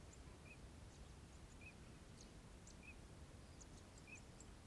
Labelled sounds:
Eurasian Teal (Anas crecca)
- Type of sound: song
- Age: adult
- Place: Vila Franca de Xira, Vila Franca de Xira, Lisbon, Portugal
- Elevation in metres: 0
- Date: 2023-12-30 12:30